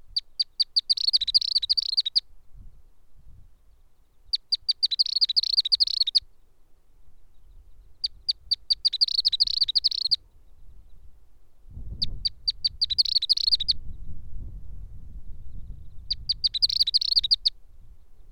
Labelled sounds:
Buff-winged Cinclodes (Cinclodes fuscus)
- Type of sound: song